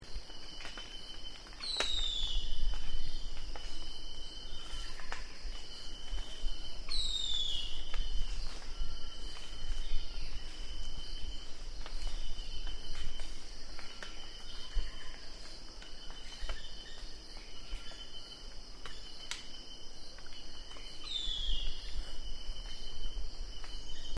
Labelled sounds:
White-browed Hawk (Leucopternis kuhli)
- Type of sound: song
- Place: Cristalino Jungle Lodge, MT, Brazil
- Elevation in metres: 260
- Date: 2011-09-18 06:15
- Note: Same individual (likely) as XC129785. Habitat is terra firme forest